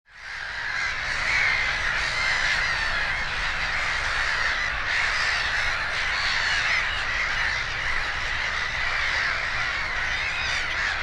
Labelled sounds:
Black-headed Gull (Chroicocephalus ridibundus)
- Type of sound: alarm call, call, flight call, song
- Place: Delta de la Dranse, Haute-Savoie, France
- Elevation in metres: 380
- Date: 2013-04-15
- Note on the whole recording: breeding colony